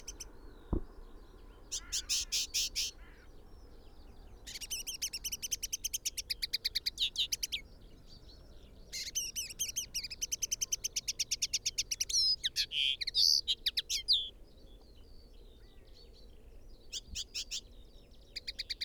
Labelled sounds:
Common Linnet (Linaria cannabina)
- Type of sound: flight call, song
- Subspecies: cannabina
- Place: Ryedale District, (near Helperthorpe), North Yorkshire, England, United Kingdom
- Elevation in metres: 80
- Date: 2021-04-23 06:59